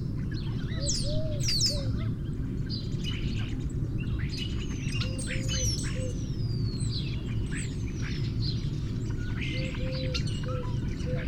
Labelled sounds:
Common Starling (Sturnus vulgaris)